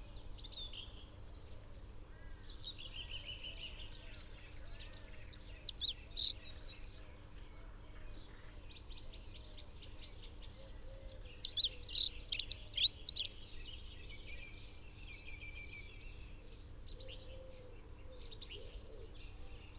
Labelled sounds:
Dunnock (Prunella modularis)
- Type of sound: song